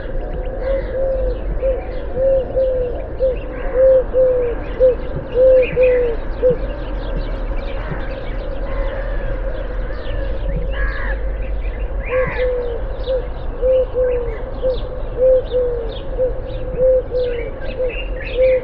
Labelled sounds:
Eurasian Collared Dove (Streptopelia decaocto)
- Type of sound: song
- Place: International Birding and Research Centre Eilat (IBRCE), Israel
- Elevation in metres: 10
- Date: 2019-03-29 05:30